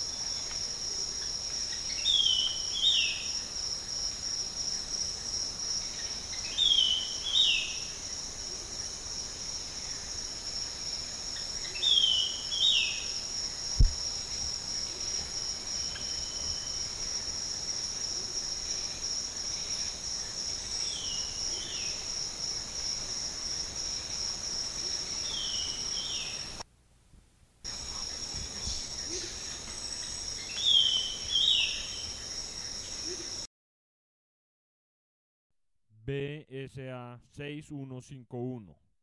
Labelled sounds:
Ringed Antpipit (Corythopis torquatus)